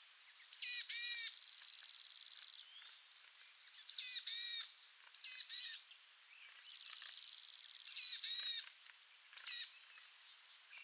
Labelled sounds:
Boreal Chickadee (Poecile hudsonicus)
- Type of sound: call